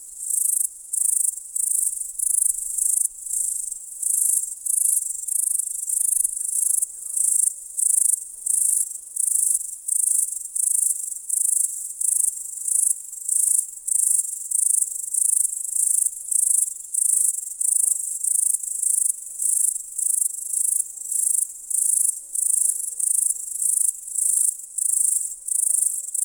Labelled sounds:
Calabrian Green Bush-cricket (Tettigonia silana)
- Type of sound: calling song
- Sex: male
- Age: adult
- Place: (Basilicata) Lago Ampolina, Italy
- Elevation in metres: 1315
- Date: 2010-06-18 18:22